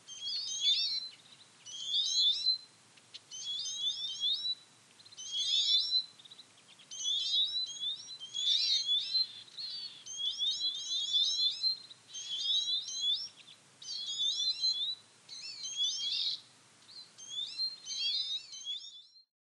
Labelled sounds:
Eurasian Siskin (Spinus spinus)
- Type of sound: alarm call